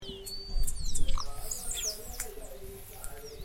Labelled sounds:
Subtropical Doradito (Pseudocolopteryx acutipennis)
- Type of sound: song
- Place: Santuario, Risaralda, Distrito de Manejo Integrado Planes de San Rafael, Colombia
- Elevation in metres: 2100
- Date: 2018-09-23 13:00